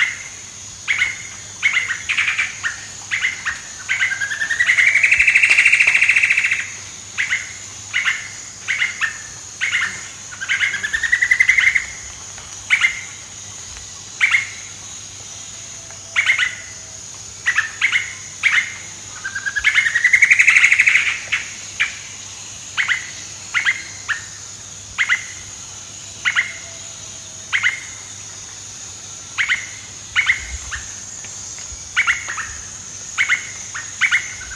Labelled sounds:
Plumbeous Antbird (Myrmelastes hyperythrus)